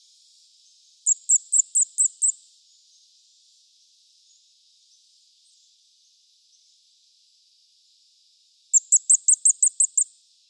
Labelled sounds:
Orange-bellied Flowerpecker (Dicaeum trigonostigma)
- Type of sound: song
- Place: Twin Lakes, Negros Oriental, Central Visayas, Philippines
- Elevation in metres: 900
- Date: 2016-05-18 08:30